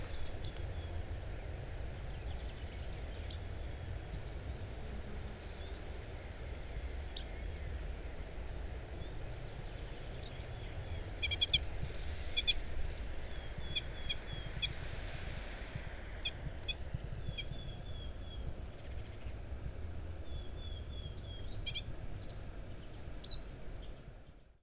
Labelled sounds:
Citril Finch (Carduelis citrinella)
- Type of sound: call, flight call
- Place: Hoher Ifen, Kleinwalsertal, Vorarlberg, Austria
- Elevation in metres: 1600
- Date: 2014-06-11 06:30